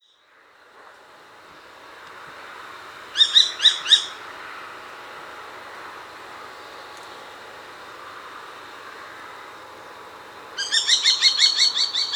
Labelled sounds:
Common Kestrel (Falco tinnunculus)
- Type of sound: call
- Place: Isola della Scala, Verona, Veneto, Italy
- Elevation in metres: 30
- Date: 2012-06-16 09:30